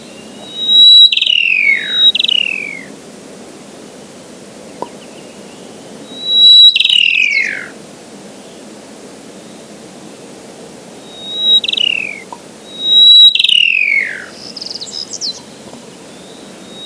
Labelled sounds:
African Rock Pipit (Anthus crenatus)
- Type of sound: song
- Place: Grootfontein rante, Middelburg, Eastern Cape, South Africa
- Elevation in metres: 1295
- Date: 2017-01-25 07:30